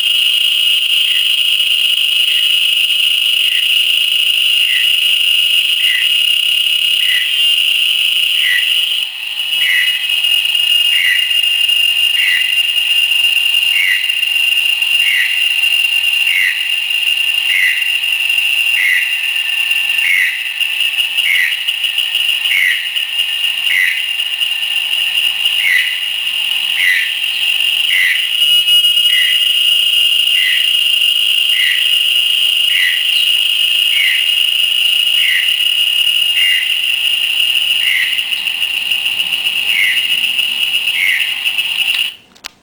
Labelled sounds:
Channel-billed Toucan (Ramphastos vitellinus)
- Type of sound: call